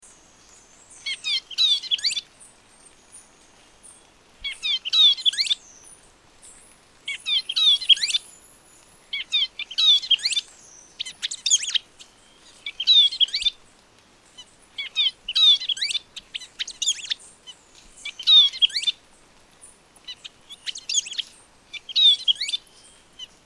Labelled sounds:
Chestnut-breasted Chlorophonia (Chlorophonia pyrrhophrys)
- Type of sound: song
- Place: La Sofia road, Sucumbios, Ecuador
- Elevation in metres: 2400
- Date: 2011-09-02 06:20
- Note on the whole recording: response to playback; song from a male bird